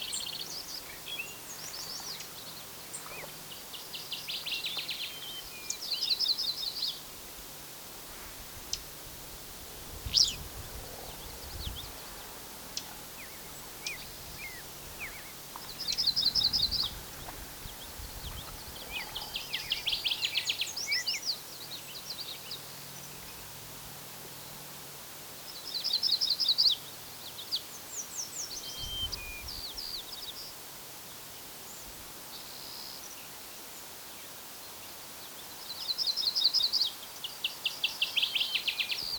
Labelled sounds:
Audubon's Warbler (Setophaga auduboni)